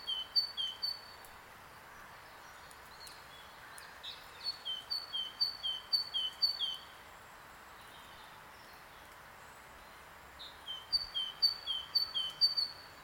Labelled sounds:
Great Tit (Parus major)
- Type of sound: song